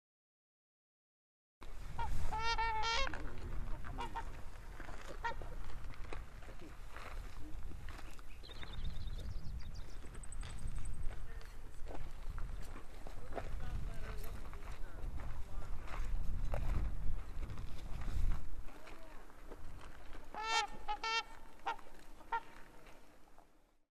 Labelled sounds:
Trumpeter Swan (Cygnus buccinator)
- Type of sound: call
- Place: Denali, Alaska, United States
- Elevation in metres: 800
- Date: 2008-06-08 10:00